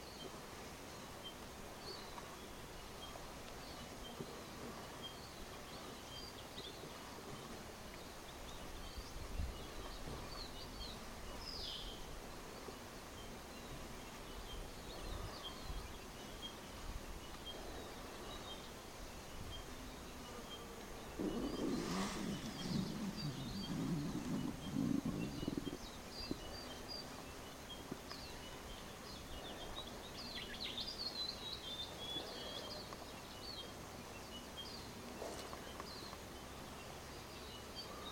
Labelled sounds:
Fan-tailed Gerygone (Gerygone flavolateralis)